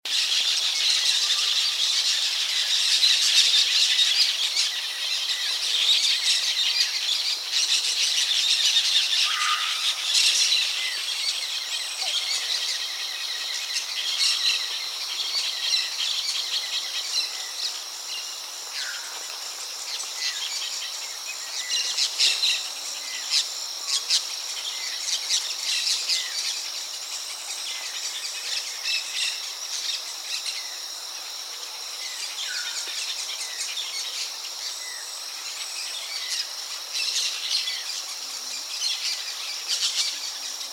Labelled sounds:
Tui Parakeet (Brotogeris sanctithomae)
- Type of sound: call
- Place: Noaya, Madre de Dios, Peru
- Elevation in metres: 280
- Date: 2005-11-20 15:00